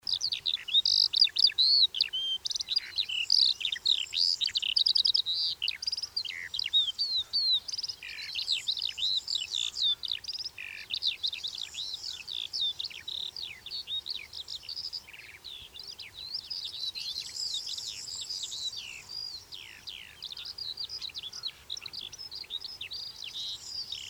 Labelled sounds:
Eurasian Skylark (Alauda arvensis)
- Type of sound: song
- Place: Estaràs, La Segarra, Catalunya, Spain
- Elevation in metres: 600
- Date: 2023-03-19 09:00